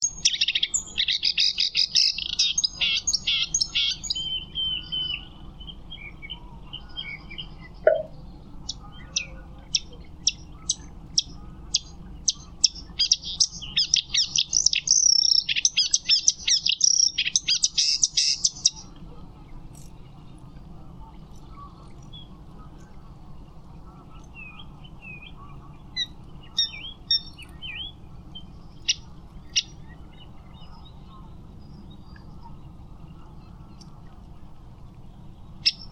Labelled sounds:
Marsh Warbler (Acrocephalus palustris)
- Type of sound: song
- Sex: male
- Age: adult
- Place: Renstadmaden, Tåkern, Sweden
- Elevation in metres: 100
- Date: 2023-06-05 23:02